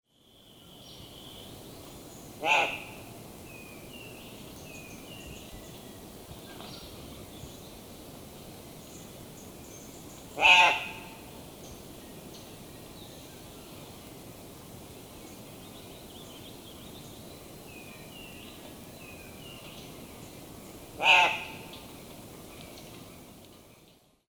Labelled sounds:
Andean Cock-of-the-rock (Rupicola peruvianus)
- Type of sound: song
- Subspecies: aequatorialis
- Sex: male
- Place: Morona-Santiago: w-slope Cord. de Cutucú, Ecuador
- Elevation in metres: 1495
- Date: 2002-08-19 06:20